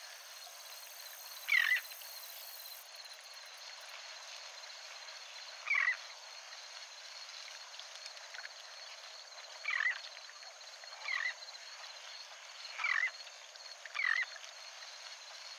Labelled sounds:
Royal Tern (Thalasseus maximus)
- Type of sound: flight call